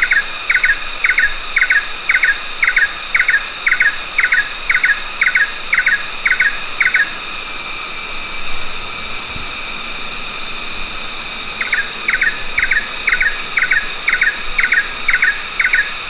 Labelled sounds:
Blue-eared Barbet (Psilopogon duvaucelii)
- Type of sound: song